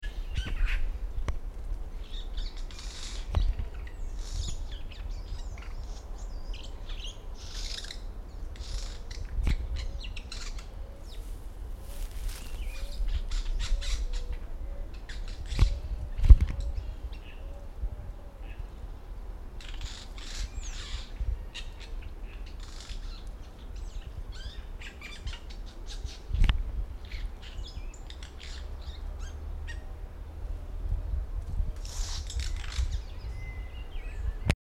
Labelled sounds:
Yellow-rumped Cacique (Cacicus cela)
- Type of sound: call
- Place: Iporá, State of Goiás, Brazil
- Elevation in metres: 600
- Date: 2015-08-05 07:50
- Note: Recorded at Nascente Grota Seca Municipal Park